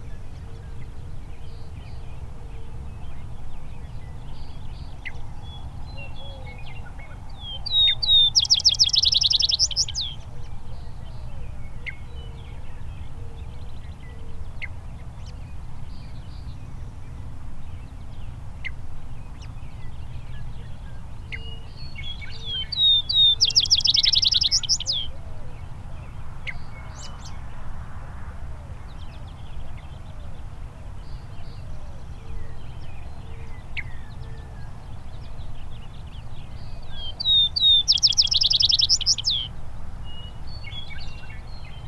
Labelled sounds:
Vesper Sparrow (Pooecetes gramineus)
- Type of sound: song